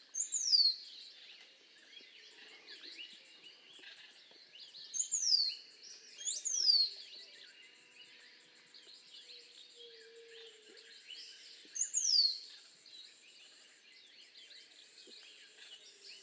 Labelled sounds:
Rose-throated Becard (Pachyramphus aglaiae)
- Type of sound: dawn song